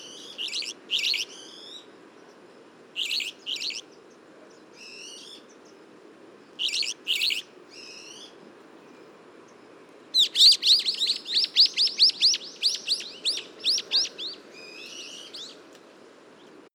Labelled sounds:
Brown-eared Bulbul (Hypsipetes amaurotis)
- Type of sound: call
- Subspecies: nagamichii
- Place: Orchid Island, Taiwan
- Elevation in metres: 40
- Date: 2020-04-19 06:30